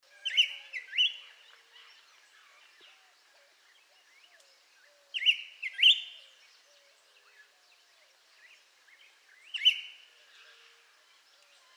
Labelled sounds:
Yellow Grosbeak (Pheucticus chrysopeplus)
- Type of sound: song
- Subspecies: dilutus
- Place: Cañón Cieneguilla, Alamos, Sonora, MX, Mexico
- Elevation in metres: 400
- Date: 2018-07-22 07:11
- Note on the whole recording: short songs (or simple phrases)